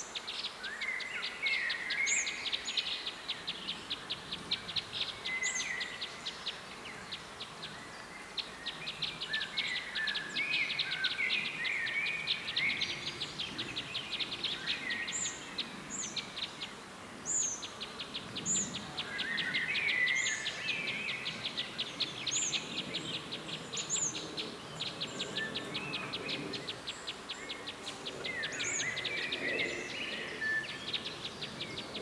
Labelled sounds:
Red Crossbill (Loxia curvirostra)
- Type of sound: call